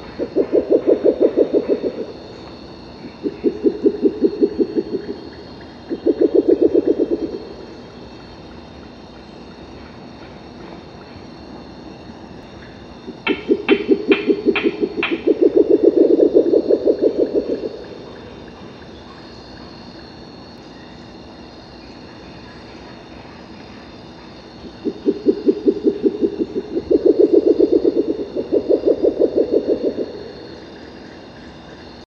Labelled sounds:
Spectacled Owl (Pulsatrix perspicillata)
- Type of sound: song